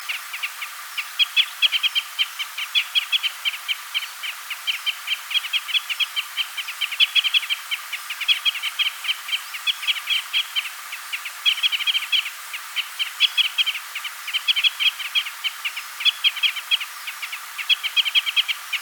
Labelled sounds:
Red Crossbill (Loxia curvirostra)
- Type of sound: call
- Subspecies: curvirostra
- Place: Innichen, Bozen, Trentino-Alto Adige, Italy
- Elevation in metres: 1400
- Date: 2017-08-31 18:00
- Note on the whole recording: calls of a stationary group of birds